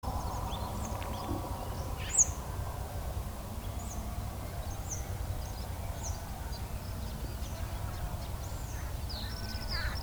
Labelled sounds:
Hawfinch (Coccothraustes coccothraustes)
- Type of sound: flight call
- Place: Khromtau District, Aktobe, Kazakhstan
- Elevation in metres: 260
- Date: 2014-04-28 07:00